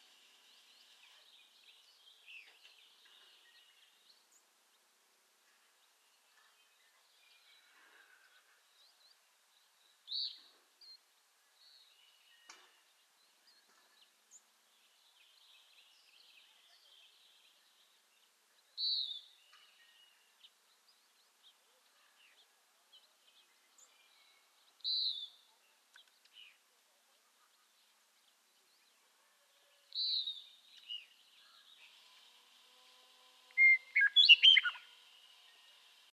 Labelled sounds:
Western Meadowlark (Sturnella neglecta)
- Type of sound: song